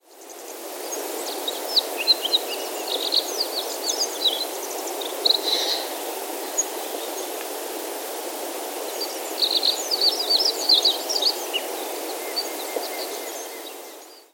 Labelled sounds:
Olive-backed Pipit (Anthus hodgsoni)
- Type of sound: song
- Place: Rechka Mishiha village at Baikal Ringing Station, Tankhoy, Irkutsk, Russian Federation
- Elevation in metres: 460
- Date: 2019-05-30 04:00